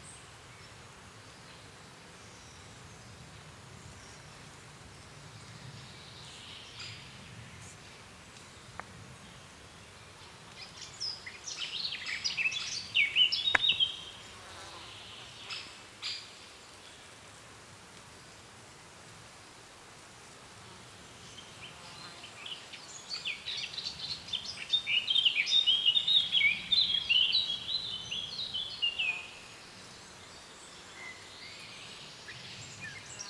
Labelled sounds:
Eurasian Blackcap (Sylvia atricapilla)
- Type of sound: song